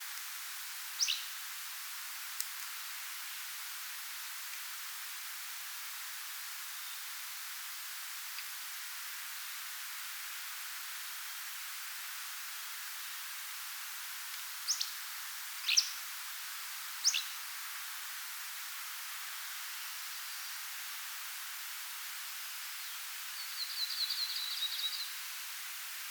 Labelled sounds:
Hammond's Flycatcher (Empidonax hammondii)
- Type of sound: song
- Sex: male
- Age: adult
- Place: Bear Springs, Wasco County, Oregon, United States
- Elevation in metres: 950
- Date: 2020-06-11 12:13